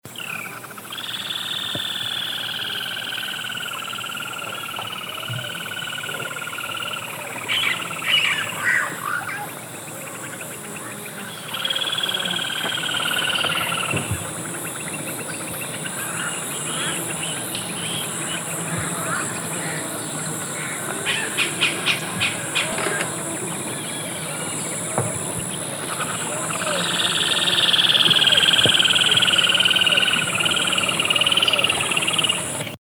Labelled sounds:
Rufous-sided Crake (Laterallus melanophaius)
- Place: Cocha Blanco, Madre de Dios, Peru
- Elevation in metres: 260
- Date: 2005-07-29 16:30
- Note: Response to playback (of L. exilis) from a bird (two others heard at the time) on floating grass island in oxbow lake. Grayish above, rufous sides, black and white barred flanks noted